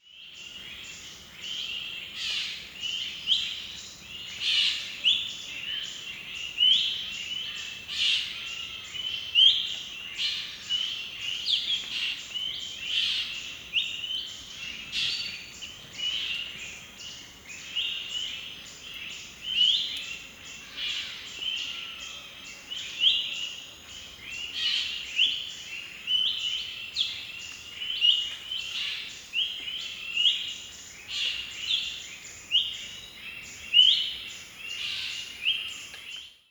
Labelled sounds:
Hair-crested Drongo (Dicrurus hottentottus)
- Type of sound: song
- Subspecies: hottentottus
- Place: Thi Nuey Station, Thung Yai Naresuan Wildlife Sanctuary, Thailand
- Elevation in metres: 800
- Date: 2017-12-08 10:00